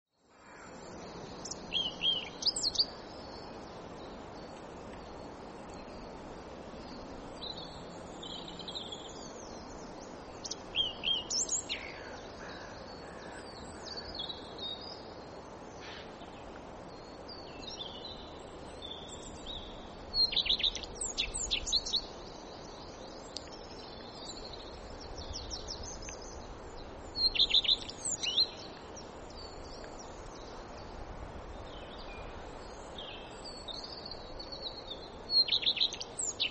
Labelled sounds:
Common Redstart (Phoenicurus phoenicurus)
- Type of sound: song
- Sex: male
- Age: adult
- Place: Puttenham Common, United Kingdom
- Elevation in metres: 90
- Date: 2021-04-25 08:27